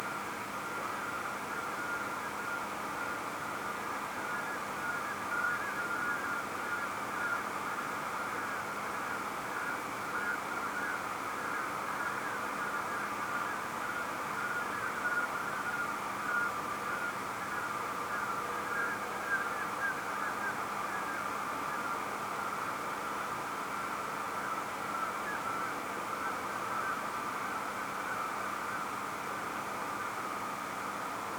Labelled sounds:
Common Scoter (Melanitta nigra)
- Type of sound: nocturnal flight call
- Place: Skanörs södra stadspark, Vellinge Municipality, Skåne län, Sweden
- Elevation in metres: 0
- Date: 2021-04-11 00:25